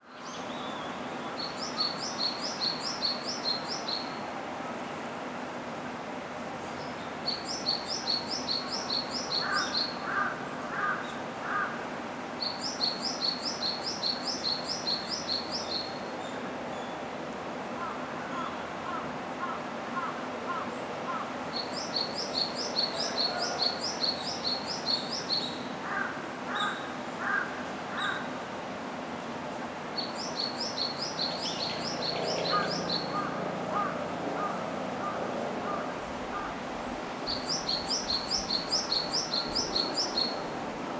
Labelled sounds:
Japanese Tit (Parus minor)
- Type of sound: song
- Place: Bunkyo City, Tokyo, Japan
- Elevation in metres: 20
- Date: 2013-03-01 10:29
- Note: Typical song between 3,500-8,000Hz